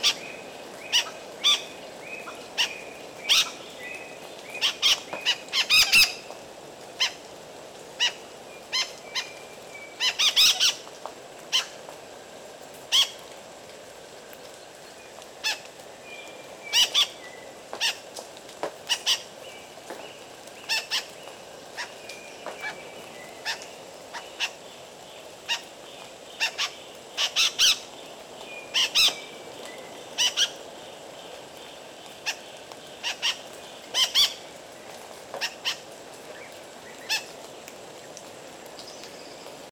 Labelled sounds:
Southern White-crowned Shrike (Eurocephalus anguitimens)